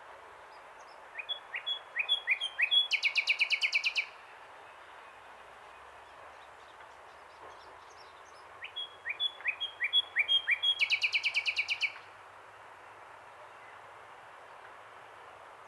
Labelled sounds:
Common Nightingale (Luscinia megarhynchos)
- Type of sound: song